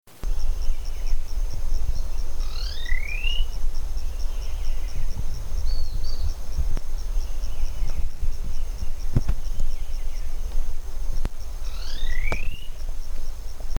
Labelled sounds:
Speckle-breasted Wren (Pheugopedius sclateri)
- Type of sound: call
- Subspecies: paucimaculatus
- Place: Ayampe, Manabi, Ecuador
- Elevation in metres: 50
- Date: 2003-11-04 16:00